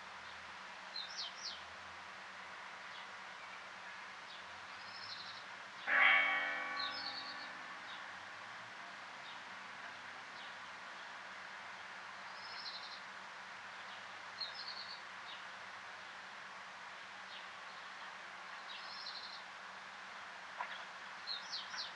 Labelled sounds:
Black Redstart (Phoenicurus ochruros)
- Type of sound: song